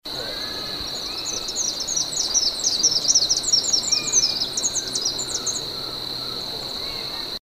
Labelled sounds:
White-shouldered Fairywren (Malurus alboscapulatus)
- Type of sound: song
- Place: Kama Village nr Mt Hagen Enga province, Papua New Guinea
- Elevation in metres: 1500
- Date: 2009-07-08 11:20